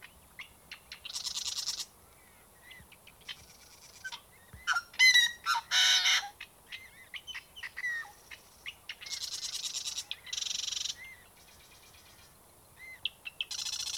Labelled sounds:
Yellow-headed Blackbird (Xanthocephalus xanthocephalus)
- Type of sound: song